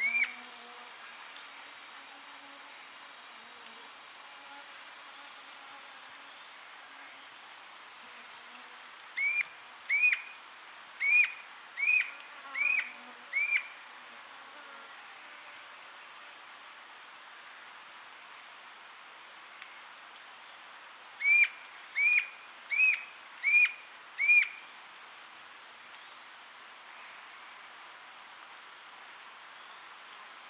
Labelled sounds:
Sclater's Antwren (Myrmotherula sclateri)
- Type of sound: song